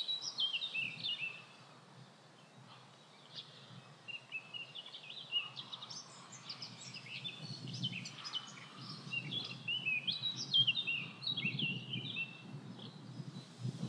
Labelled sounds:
Eurasian Blackcap (Sylvia atricapilla)
- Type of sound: song